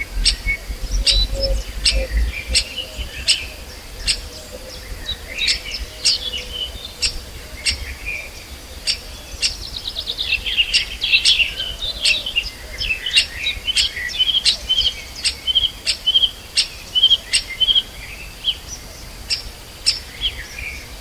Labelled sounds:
Great Spotted Woodpecker (Dendrocopos major)
- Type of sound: call